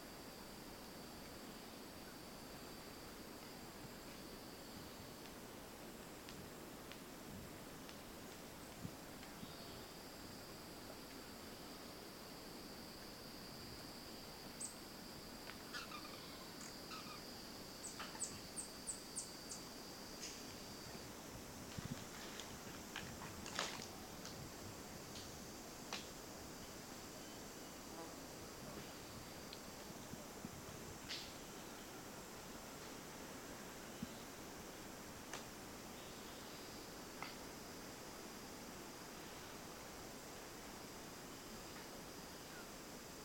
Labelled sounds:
Purple-chested Hummingbird (Polyerata rosenbergi)
- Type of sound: song